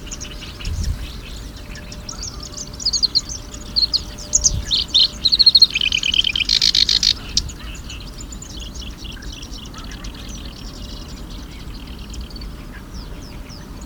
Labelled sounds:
Black-browed Reed Warbler (Acrocephalus bistrigiceps)
- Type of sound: song